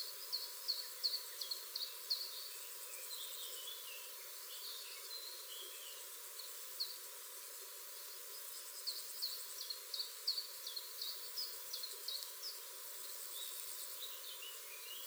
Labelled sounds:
Common Chiffchaff (Phylloscopus collybita)
- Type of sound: song